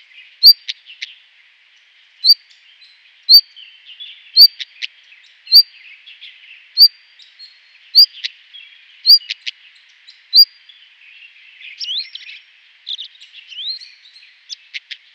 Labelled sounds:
Red-flanked Bluetail (Tarsiger cyanurus)
- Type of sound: song